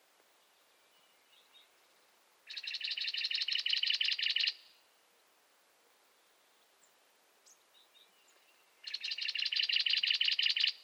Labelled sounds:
Juniper Titmouse (Baeolophus ridgwayi)
- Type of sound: song